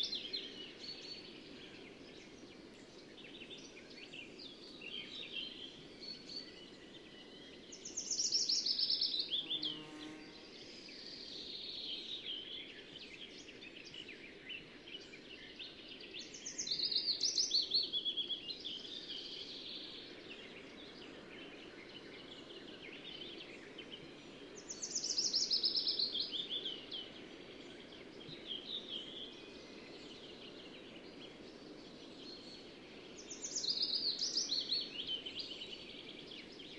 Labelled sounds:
Willow Warbler (Phylloscopus trochilus)
- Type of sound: song